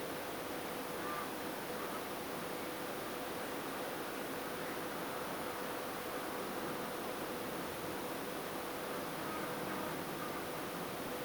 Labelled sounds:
Egyptian Goose (Alopochen aegyptiaca)
- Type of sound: flight call, nocturnal flight call
- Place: Wijk bij Duurstede, Utrecht, Netherlands
- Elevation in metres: 4
- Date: 2019-04-19 2:10